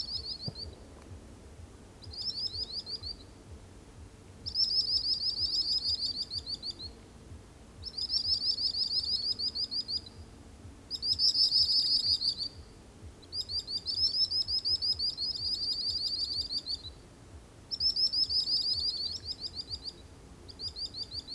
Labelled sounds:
Common Sandpiper (Actitis hypoleucos)
- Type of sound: call